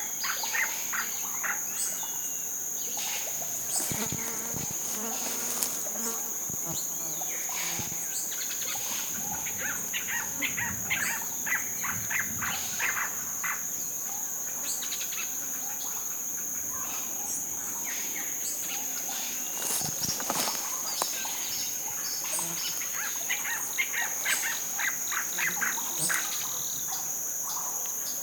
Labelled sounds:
Jet Antbird (Cercomacra nigricans)
- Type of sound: song